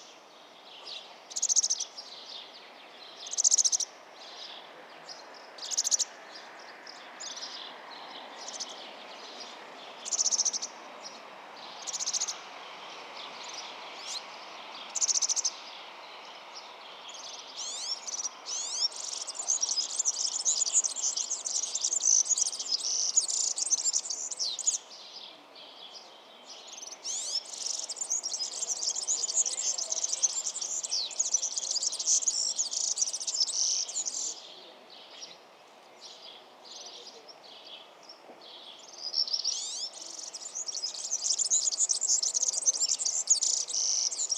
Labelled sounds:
European Serin (Serinus serinus)